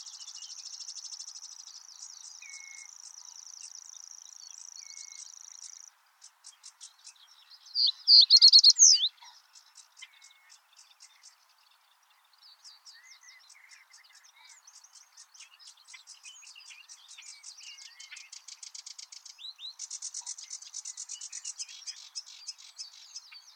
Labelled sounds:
Common Reed Bunting (Emberiza schoeniclus)
- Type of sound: song